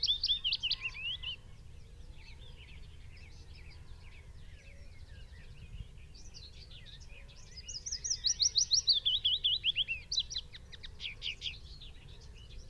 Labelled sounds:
Willow Warbler (Phylloscopus trochilus)
- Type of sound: song